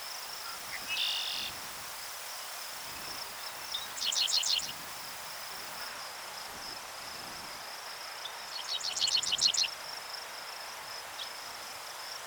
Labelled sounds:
Dickcissel (Spiza americana)
- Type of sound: song